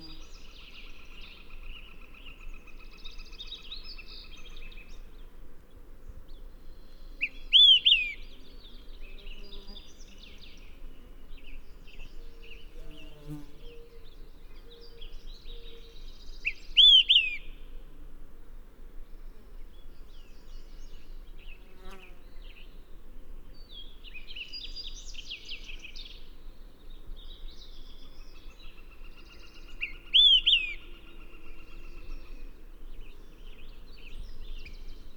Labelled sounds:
Olive-sided Flycatcher (Contopus cooperi)
- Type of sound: song